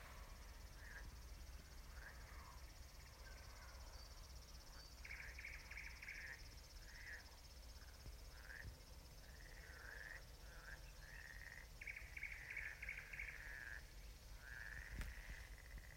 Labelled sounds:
River Warbler (Locustella fluviatilis)
- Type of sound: song
- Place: Alken Enge, Skanderborg Municipality, Central Denmark Region, Denmark
- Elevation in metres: 30
- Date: 2020-06-02 23:50
- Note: Turn up the volume. At the site, the river warbler was only a few meters from me and quite clear, but on the recording the song lies as a layer below the song from thrush nightingale and green frog